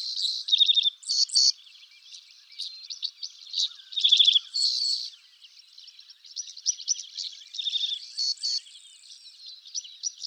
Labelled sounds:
Dickcissel (Spiza americana)